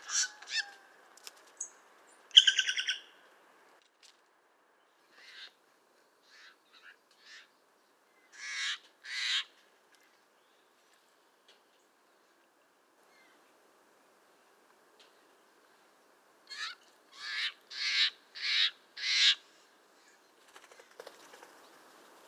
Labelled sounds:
Steller's Jay (Cyanocitta stelleri)
- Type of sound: call